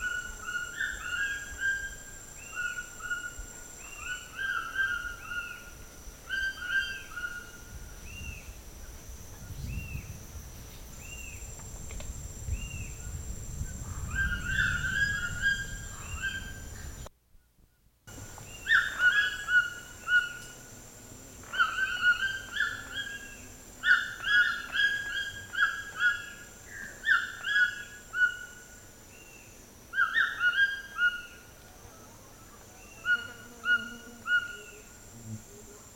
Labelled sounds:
White-throated Toucan (Ramphastos tucanus)
- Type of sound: song